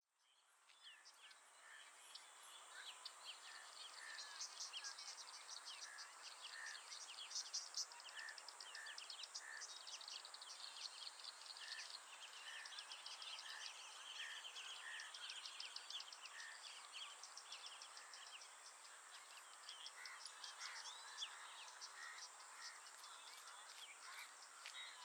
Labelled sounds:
Plain Prinia (Prinia inornata)
- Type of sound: song, subsong
- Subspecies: inornata
- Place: Pallikanarai Wetlands, Chennai, Tamil Nadu, India
- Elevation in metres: 0
- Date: 2022-12-18 08:00